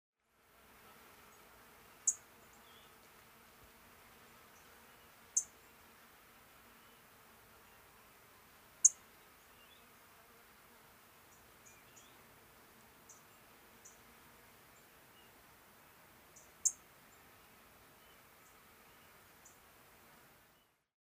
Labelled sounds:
Orange-crowned Warbler (Leiothlypis celata)
- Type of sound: call
- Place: Aransas NWR, Aransas Co, Texas, United States
- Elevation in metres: 0
- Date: 2012-02-03 11:12